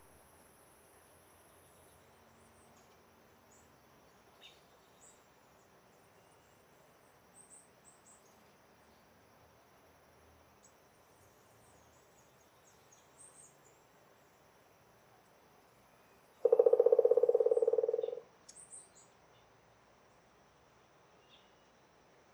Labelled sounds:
Lineated Woodpecker (Dryocopus lineatus)
- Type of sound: drumming